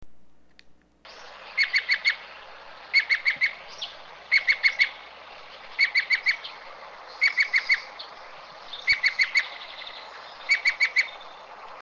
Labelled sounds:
Northern White-fringed Antwren (Formicivora intermedia)
- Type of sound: song
- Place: Venezuela Henry Pittier NP - Ocumare road, Venezuela
- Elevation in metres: 50